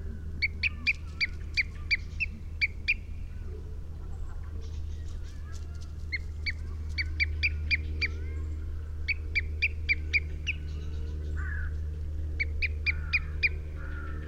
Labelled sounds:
Common Redshank (Tringa totanus)
- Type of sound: call